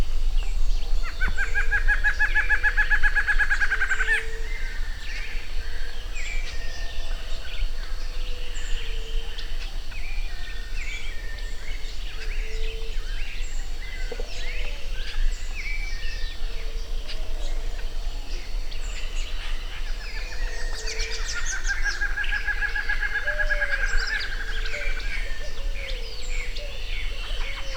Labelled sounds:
Barred Antshrike (Thamnophilus doliatus)
- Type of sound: song
- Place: Pooks Hill Lodge (near Springfield), Cayo District, Belize
- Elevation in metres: 90
- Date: 2023-04-22 05:43